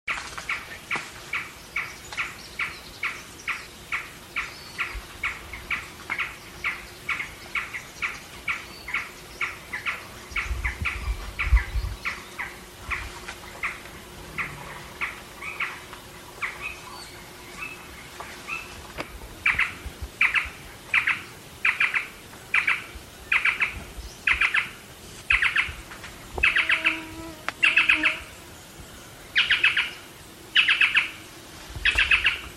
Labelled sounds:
Rufous-vented Tapaculo (Scytalopus femoralis)
- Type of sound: song
- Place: Peru near Abra Patricia, Peru